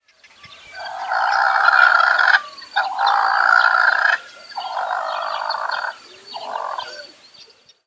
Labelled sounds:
Swainson's Spurfowl (Pternistis swainsonii)
- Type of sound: call
- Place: Klerksdorp, Southern DC, North West, South Africa
- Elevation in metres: 1400
- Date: 2019-04-07 06:30
- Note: Early morning call of Swainson's Spurfowl. From grass in fallow field